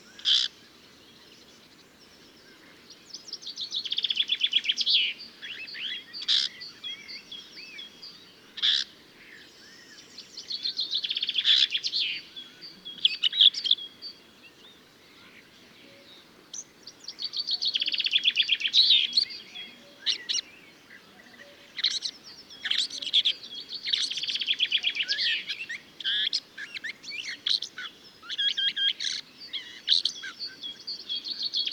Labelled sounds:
Woodchat Shrike (Lanius senator)
- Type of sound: song
- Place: PN de Monfrague, Extremadura, Spain
- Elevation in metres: 280
- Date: 2013-04-03 11:38